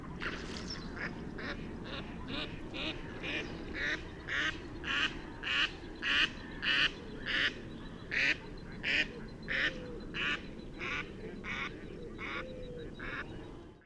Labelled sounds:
Mallard (Anas platyrhynchos)
- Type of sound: call
- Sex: female, male
- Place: Vitskärsudden, Västerbottens län, Sweden
- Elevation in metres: 0
- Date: 2018-04-18 10:30